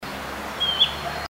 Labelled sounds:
Mistletoe Tyrannulet (Zimmerius parvus)
- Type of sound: song
- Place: Estación Biológica Las Cruces, San Vito de Coto Brus, Puntarenas, Costa Rica
- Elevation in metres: 1100
- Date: 2014-01-23 09:00